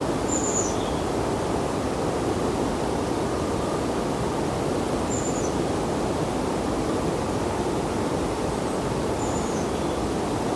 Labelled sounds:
European Crested Tit (Lophophanes cristatus)
- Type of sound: call
- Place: Augsburg, Siebentischwald, Siebenbrunner Quellflur, Germany
- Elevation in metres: 500
- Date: 2012-11-20 16:30
- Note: In mixed forest -- sound was trapped[?) habi: 'tur.heid.west-IN 1'